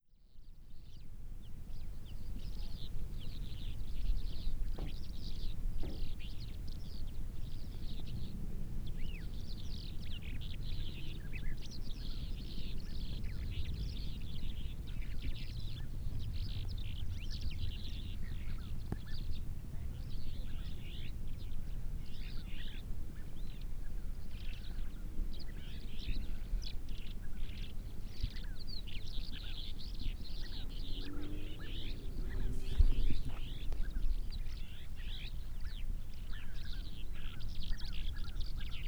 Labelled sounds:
Bimaculated Lark (Melanocorypha bimaculata)
- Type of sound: song
- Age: adult
- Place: Dubai, United Arab Emirates
- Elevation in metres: 90
- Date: 2023-12-02 10:00
- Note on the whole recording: c25 birds in area (at least), several repeatedly giving high song-flight. There is no evidence that birds have ever bred in the area, or in the UAE as whole but they have been singing at this location, where they have wintered for several years, for approximately one month